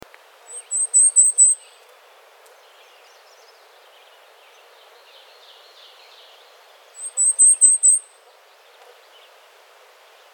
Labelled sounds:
Cape May Warbler (Setophaga tigrina)
- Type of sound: song
- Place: Stony River Road, Lake Co., Minnesota, United States
- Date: 2007-06-11 10:45
- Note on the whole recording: with five and six notes in song